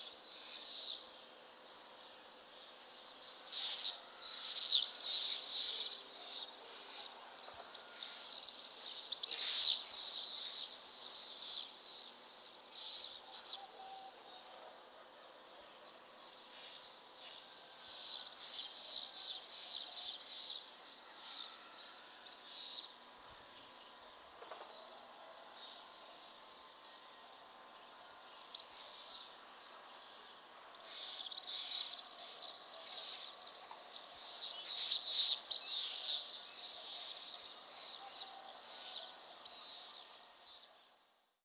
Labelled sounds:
Pallid Swift (Apus pallidus)
- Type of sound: khz